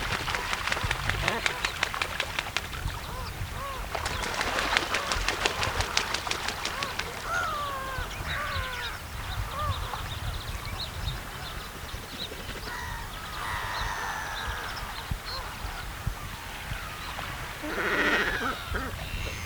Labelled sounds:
Great Cormorant (Phalacrocorax carbo)
- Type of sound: call